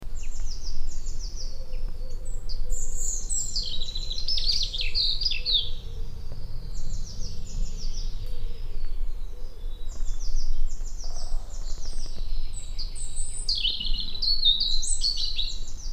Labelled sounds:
European Robin (Erithacus rubecula)
- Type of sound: song
- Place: Poland Chlebowo, Wielkopolskie Voivodeship, Poland
- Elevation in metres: 70
- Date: 2013-05-18 08:00